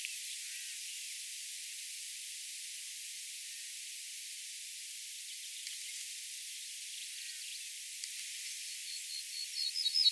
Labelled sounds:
Pine Bunting (Emberiza leucocephalos)
- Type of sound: song
- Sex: male
- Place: Umnudelger, Khentii, Mongolia
- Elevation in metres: 1600
- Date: 2016-06-05 08:30
- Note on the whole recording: High pass filtered